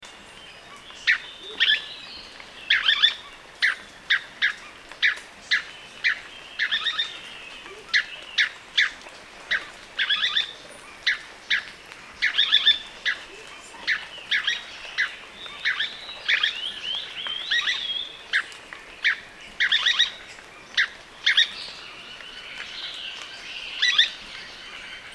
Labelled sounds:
Blackish-headed Spinetail (Synallaxis tithys)
- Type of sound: call
- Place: Ecuador Jorupe reserve, east of Macará, Loja, Ecuador
- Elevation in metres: 700
- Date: 2013-01-24 09:00